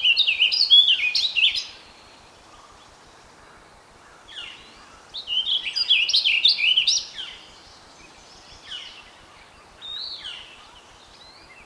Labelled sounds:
Warbling Vireo (Vireo gilvus)
- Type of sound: song